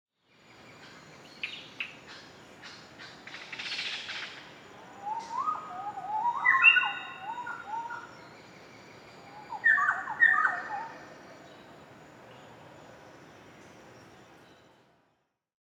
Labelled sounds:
Rusty Pitohui (Pseudorectes ferrugineus)
- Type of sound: call, song
- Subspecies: leucorhynchus
- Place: near Marandan Weser, Batanta, Indonesia
- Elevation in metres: 30
- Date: 2019-08-24 07:30